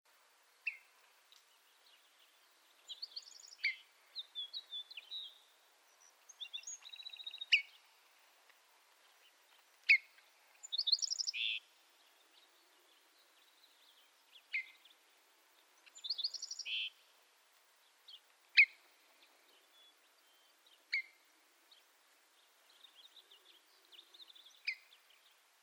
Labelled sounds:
Bullock's Oriole (Icterus bullockii)
- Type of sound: call
- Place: Rodeo, Hidalgo County, New Mexico, United States
- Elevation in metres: 1200
- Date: 2013-07-28 07:37
- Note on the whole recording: bird foraging low in mesquites; 1st recording of this individual (although not seen while calling, from circumstantial evidence, an adult male); I guess a variation on what I call the "chert" or "cherk" call, sounding much like a Western Bluebird